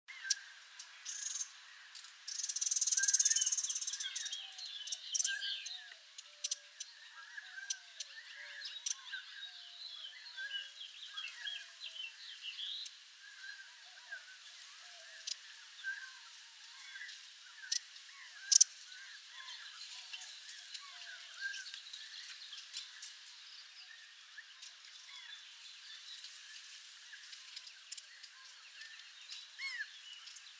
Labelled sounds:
Broad-billed Hummingbird (Cynanthus latirostris)
- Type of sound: call
- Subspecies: magicus
- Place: Alamos, Sonora, Mexico
- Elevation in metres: 300
- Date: 2018-05-14 13:25
- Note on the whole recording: interval shortened at 0:51 and 0:56 and 1:16; males calling at feeder; high call after 1:14; rasp after 1:31 is probably Broad-billed